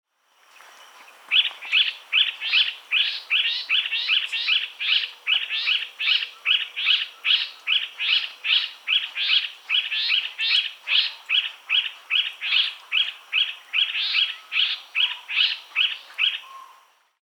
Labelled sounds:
Yellow-breasted Apalis (Apalis flavida)
- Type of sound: duet, song
- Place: Nsobe Game Camp, Copperbelt Province, Zambia
- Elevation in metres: 1300
- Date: 2020-06-27